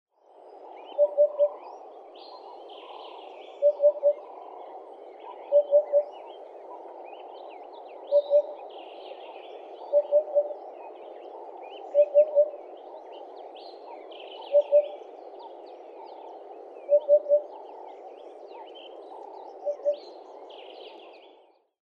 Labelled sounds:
African Hoopoe (Upupa africana)
- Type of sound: song
- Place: Bontebok National Park, Swellendam, Western Cape, South Africa
- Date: 2017-09-29 09:00